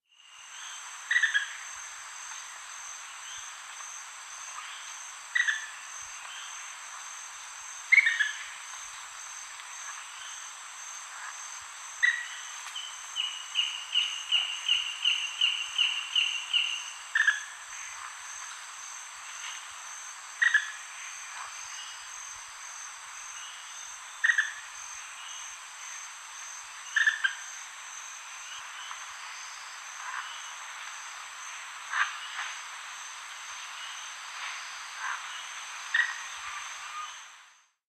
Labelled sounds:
Flammulated Bamboo Tyrant (Hemitriccus flammulatus)
- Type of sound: song
- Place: Amazon Manu Lodge, Madre de Dios, Peru
- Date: 2009-07-23 09:00
- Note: ID certainty 100%. (Archiv. tape 543 side A track 150 seq. A)